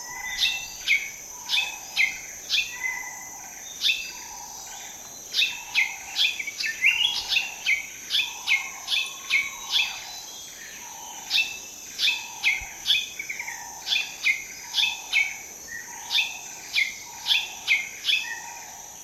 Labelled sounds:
Spotted Fantail (Rhipidura perlata)
- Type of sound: song
- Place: Danum Valley Field Centre, Danum Valley, Sabah, Borneo, Malaysia
- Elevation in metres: 160
- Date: 2015-08-21 08:30